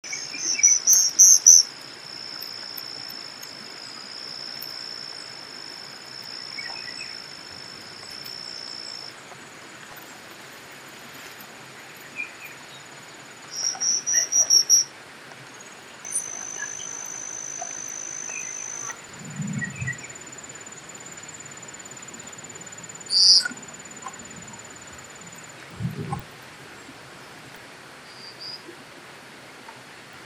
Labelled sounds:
Neotropical Palm Swift (Tachornis squamata)
- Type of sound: song
- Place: Cristalina, Goiás, Brazil
- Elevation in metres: 900
- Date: 2018-01-27 10:20
- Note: Havia um bando de andorinhas sobrevoando o brejo